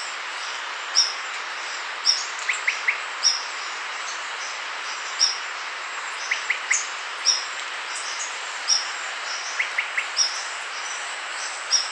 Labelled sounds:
Whiskered Wren (Pheugopedius mystacalis)
- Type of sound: call